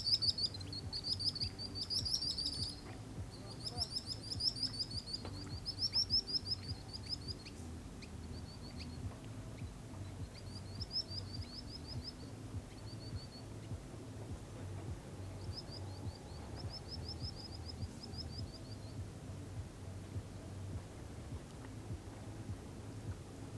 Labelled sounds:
Common Sandpiper (Actitis hypoleucos)
- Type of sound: call